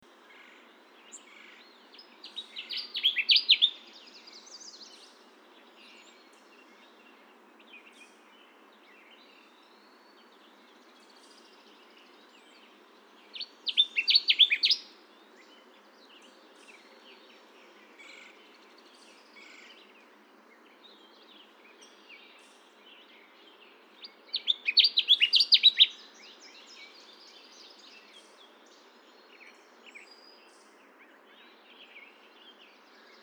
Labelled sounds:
Connecticut Warbler (Oporornis agilis)
- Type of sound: song
- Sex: male
- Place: Elsen's Hill, DuPage County, Illinois, United States
- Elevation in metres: 240
- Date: 2019-05-23 06:40
- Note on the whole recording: Singing from a perch approximate 12 meters above ground. Volume varies with the bird's direction and position. The buzzy flight call at the beginning is likely from a fly-by Blackpoll Warbler and not this individual